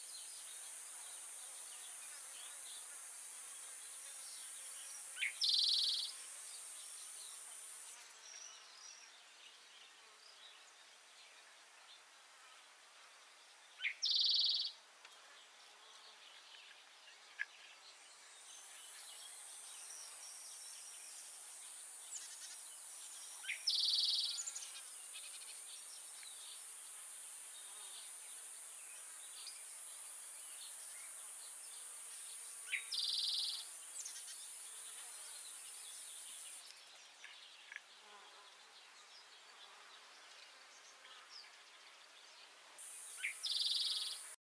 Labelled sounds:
Spotted Towhee (Pipilo maculatus)
- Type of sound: song